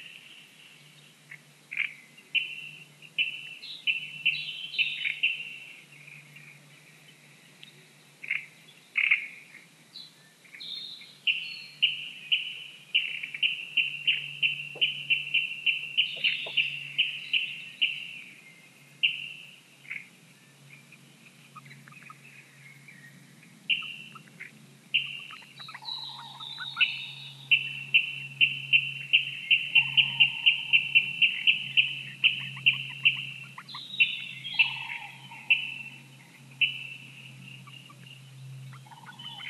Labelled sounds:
Water Rail (Rallus aquaticus)
- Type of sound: song